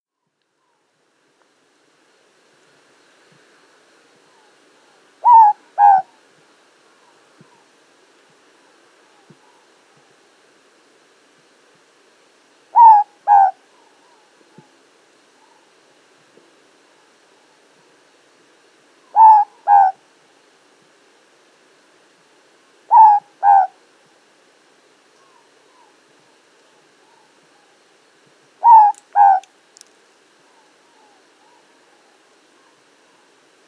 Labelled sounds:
Morepork (Ninox novaeseelandiae)
- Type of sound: call
- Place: Port Charles, Thames-Coromandel District, Waikato, New Zealand
- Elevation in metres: 170
- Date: 2016-12-17 22:30